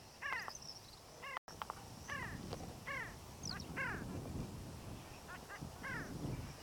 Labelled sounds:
Pin-tailed Sandgrouse (Pterocles alchata)
- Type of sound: flight call
- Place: Bardenas Reales, Navarra, Navarra, Spain
- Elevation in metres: 360
- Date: 2022-07-03 12:00